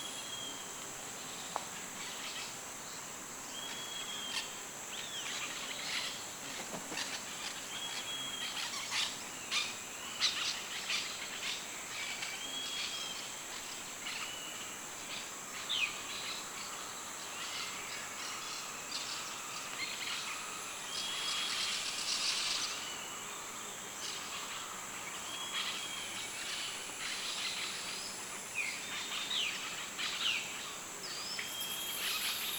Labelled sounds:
Brown-throated Parakeet (Eupsittula pertinax)
- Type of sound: song